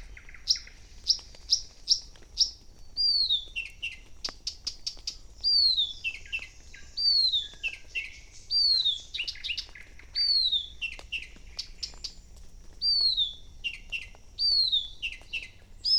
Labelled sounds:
Blyth's Reed Warbler (Acrocephalus dumetorum)
- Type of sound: song